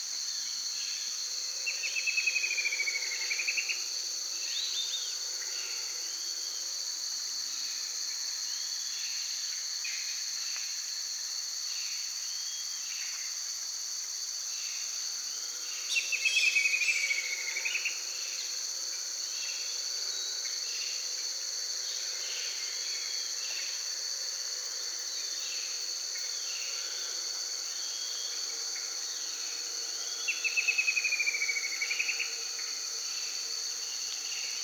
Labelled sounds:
Straight-billed Woodcreeper (Dendroplex picus)
- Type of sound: song
- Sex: male
- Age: adult
- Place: Chuchini, Trinidad, Beni, Bolivia
- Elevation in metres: 150
- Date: 2022-12-07 05:19
- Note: This bird has a different like several around north of Trinidad